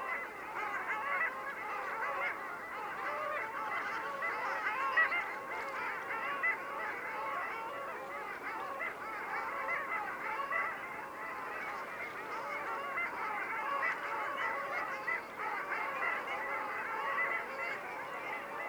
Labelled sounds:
Long-tailed Duck (Clangula hyemalis)
- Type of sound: call